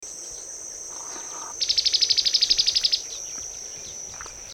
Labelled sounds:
Carruthers's Cisticola (Cisticola carruthersi)
- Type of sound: song
- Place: Lake Kanyaboli, Siaya, Kenya
- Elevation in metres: 1100
- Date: 2020-03-04 09:00